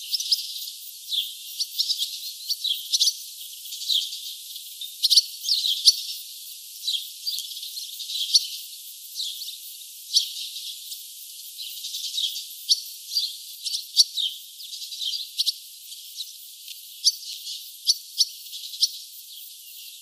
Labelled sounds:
Barn Swallow (Hirundo rustica)